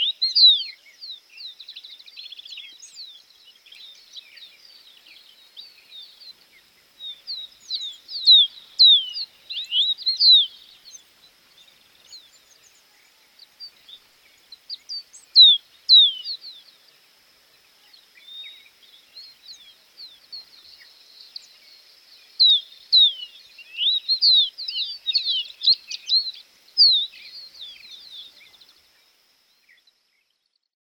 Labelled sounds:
Marsh Seedeater (Sporophila palustris)
- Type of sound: song